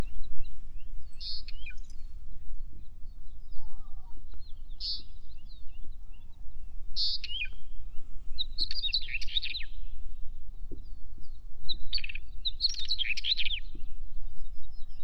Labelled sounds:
Northern Wheatear (Oenanthe oenanthe)
- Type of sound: call, song
- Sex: male
- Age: adult
- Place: Bogdain Khid, Bayanzu'rx, Ulaanbaatar, Mongolia
- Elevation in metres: 1700
- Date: 2023-05-22 05:49